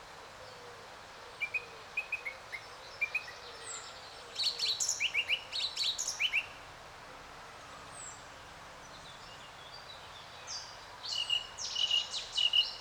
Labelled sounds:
Song Thrush (Turdus philomelos)
- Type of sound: song